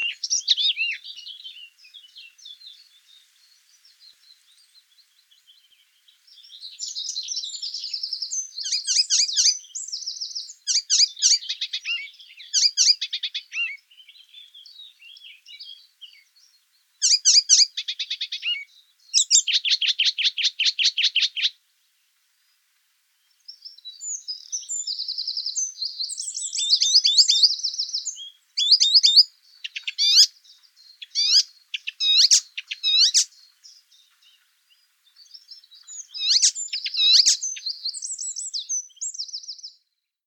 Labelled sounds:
Icterine Warbler (Hippolais icterina)
- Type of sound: song